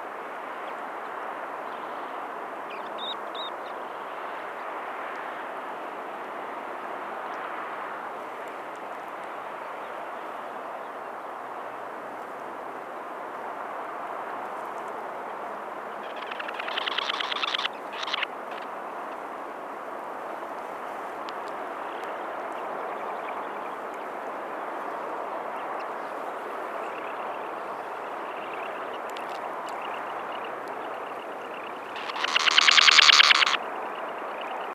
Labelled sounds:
Semipalmated Sandpiper (Calidris pusilla)
- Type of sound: flight call